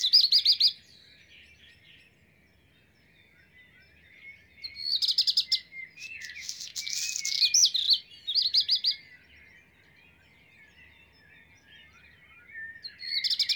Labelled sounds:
Black Redstart (Phoenicurus ochruros)
- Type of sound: song